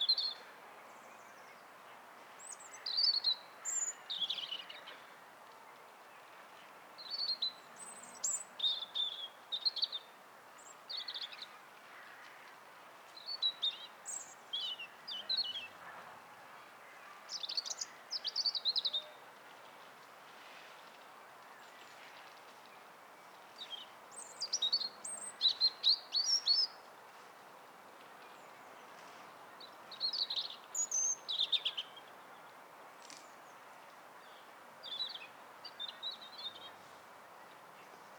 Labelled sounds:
European Robin (Erithacus rubecula)
- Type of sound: song